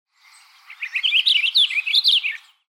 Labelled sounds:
Purple Finch (Haemorhous purpureus)
- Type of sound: song
- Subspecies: californicus
- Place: Valentine Road, Skagit County, WA, United States
- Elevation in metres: 4
- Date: 2009-04-19 11:20